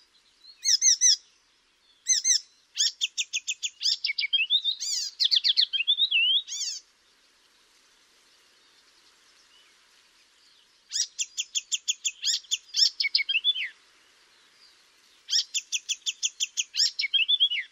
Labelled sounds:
Icterine Warbler (Hippolais icterina)
- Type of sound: song